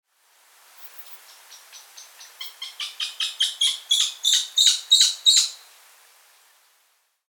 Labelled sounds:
Austral Pygmy Owl (Glaucidium nana)
- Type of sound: call
- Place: Lago Lanalhue, Chile
- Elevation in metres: 10
- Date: 2018-06-29 00:30
- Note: Grabación extraída de monitoreo acústico con Audiomoth. Vegetación nativa: maqui, roble. Edición: Fade in, fade out, normalizar -30, filtro FFT